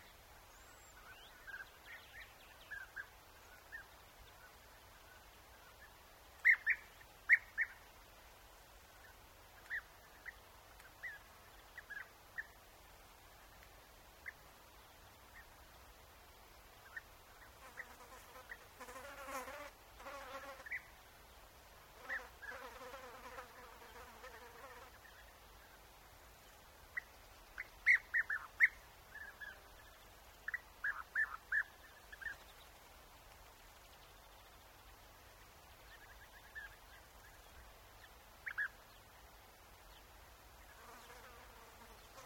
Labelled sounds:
European Bee-eater (Merops apiaster)